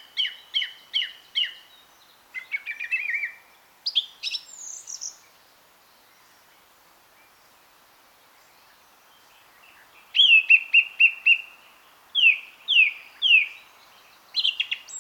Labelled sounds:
Song Thrush (Turdus philomelos)
- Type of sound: song